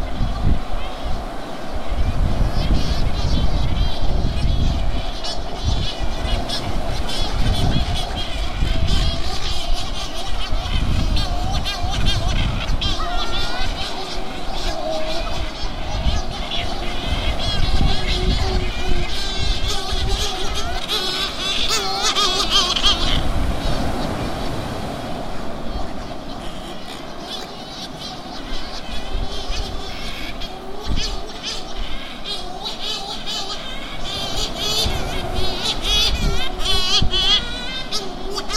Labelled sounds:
Cory's Shearwater (Calonectris borealis)